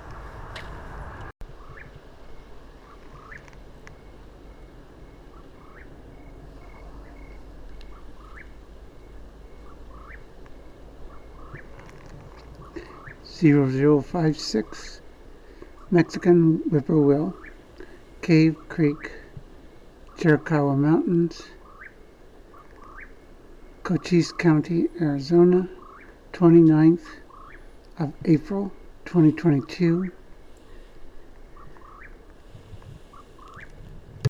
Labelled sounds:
Mexican Whip-poor-will (Antrostomus arizonae)
- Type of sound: song